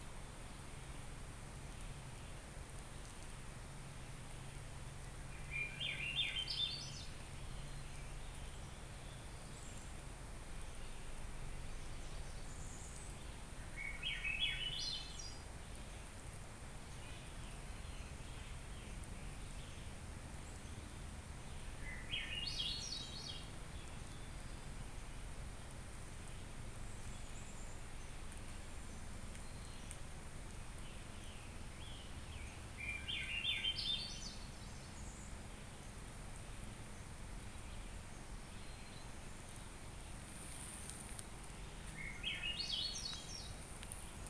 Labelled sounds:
Swainson's Thrush (Catharus ustulatus)
- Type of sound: song